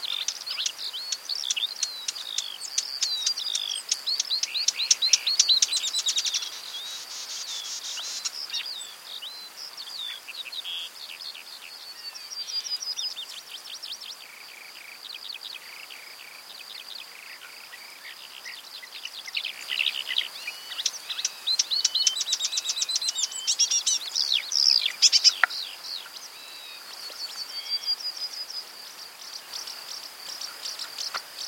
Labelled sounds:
Marsh Warbler (Acrocephalus palustris)
- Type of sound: song